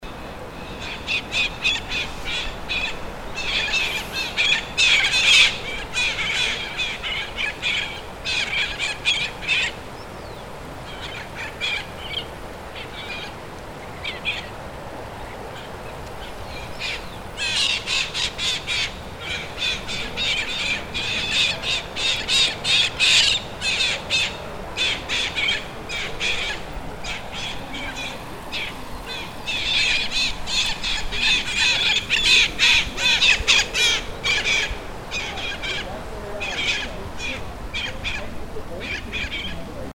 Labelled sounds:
Golden-plumed Parakeet (Leptosittaca branickii)
- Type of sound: flight call
- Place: Quindío: Valle de Cocora, Salento 2300 m, Colombia
- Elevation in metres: 2300
- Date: 2022-09-18 12:00
- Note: Group of 5 individuals